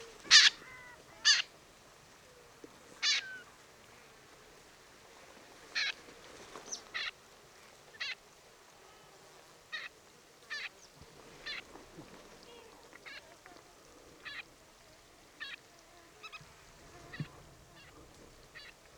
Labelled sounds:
Pin-tailed Snipe (Gallinago stenura)
- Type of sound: flight call
- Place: Tsagaan Burgaasanii Hüryee, Zereg, Khovd, Mongolia
- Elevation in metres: 1100
- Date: 2022-09-02 17:30